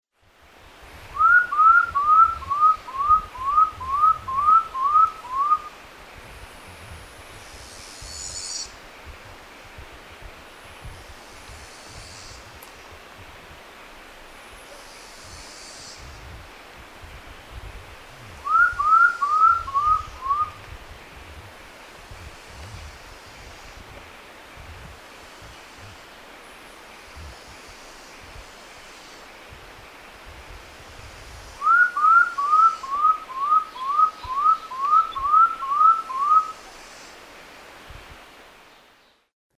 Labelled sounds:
Rufous-bellied Nighthawk (Lurocalis rufiventris)
- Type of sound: song
- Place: Napo: 'Cabañas San Isidro', 1-2 km SW Cosanga, Ecuador
- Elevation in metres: 2100